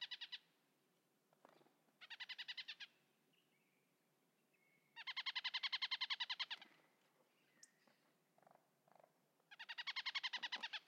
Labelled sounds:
Black-bellied Antwren (Formicivora melanogaster)
- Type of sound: song